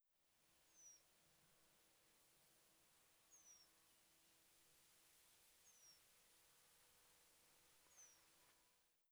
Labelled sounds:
Eurasian Penduline Tit (Remiz pendulinus)
- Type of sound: call
- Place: Caorle, Metropolitan City of Venice, Veneto, Italy
- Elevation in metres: 0
- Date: 2022-11-06 09:00